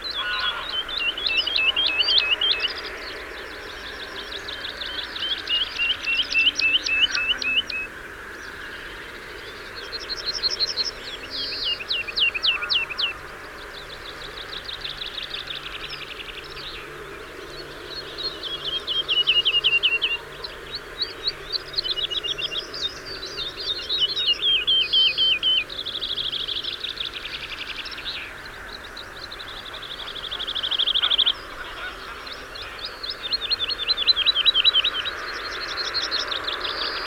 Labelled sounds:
Woodlark (Lullula arborea)
- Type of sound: song